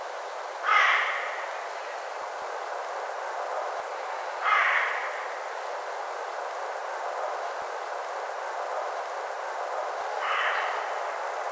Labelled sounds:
Carrion Crow (Corvus corone)
- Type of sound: call
- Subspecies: orientalis
- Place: Baikal Ringing Station, Tankhoy, Irkutsk, Russian Federation
- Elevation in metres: 440
- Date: 2018-06-09 15:56